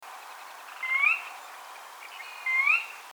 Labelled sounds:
Sora (Porzana carolina)
- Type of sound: call
- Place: Lafayette, Boulder, Colorado, United States
- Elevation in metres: 1600
- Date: 2014-05-03 19:50
- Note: Western chorus frogs are audible in this cut. Recording made at Greenlee Preserve, eastern Boulder County; the marsh at Greenlee is currently inhabited by at least three Soras